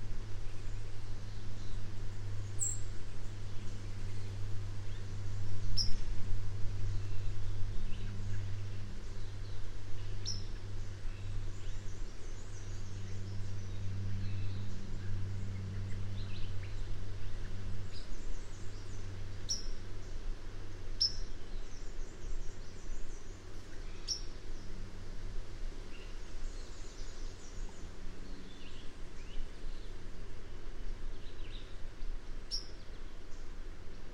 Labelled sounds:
White-throated Sparrow (Zonotrichia albicollis)